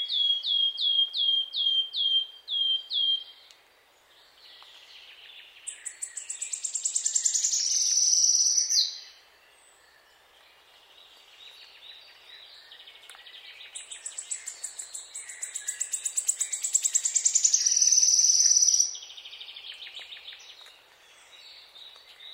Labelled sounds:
Wood Warbler (Phylloscopus sibilatrix)
- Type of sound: song